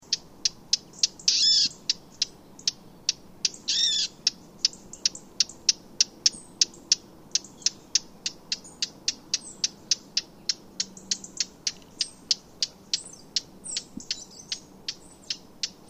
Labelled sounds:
Eurasian Blackcap (Sylvia atricapilla)
- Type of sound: alarm call, call
- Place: Can Estruc, Esparreguera, Catalunya, Spain
- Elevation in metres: 140
- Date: 2015-11-15 17:41
- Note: Calls from a Blackcap hidden in a thick shrubland. The most common "tek" call and a raspy call. A Blackcap male around the area but I couldn't determine if the calls came from it. In background calls from a Robin